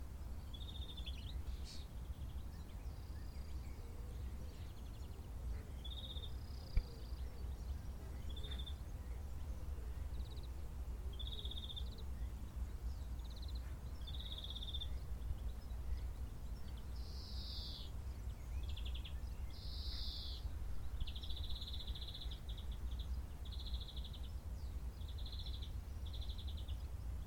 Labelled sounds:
European Greenfinch (Chloris chloris)
- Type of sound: song
- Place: Baix Camp (near Cambrils), Tarragona, Catalunya, Spain
- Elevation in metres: 0
- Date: 2020-05-29 09:30